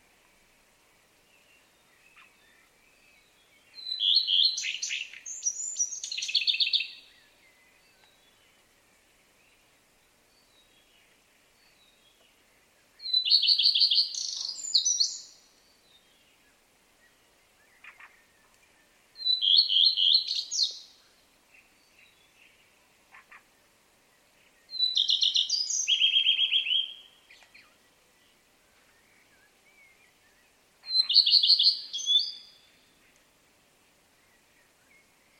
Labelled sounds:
Common Redstart (Phoenicurus phoenicurus)
- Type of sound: song